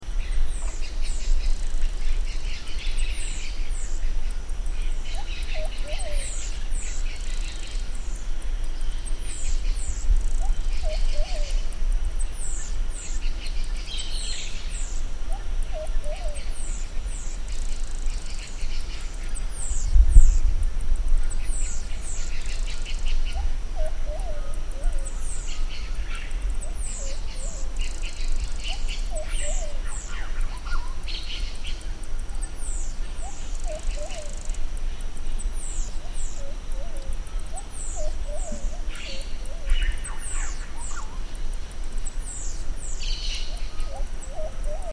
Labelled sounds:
Yellow-bellied Tanager (Ixothraupis xanthogastra)
- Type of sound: song
- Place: Mirador de Lumbaqui, Sucumbios, Ecuador
- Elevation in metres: 800
- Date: 2012-01-18 08:04